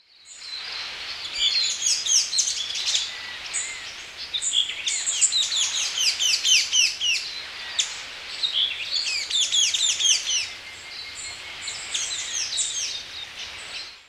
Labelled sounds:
Strong-billed Honeyeater (Melithreptus validirostris)
- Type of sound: call, song
- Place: South Bruny, Tasmania, Australia
- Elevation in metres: 0
- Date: 2014-11-20 07:30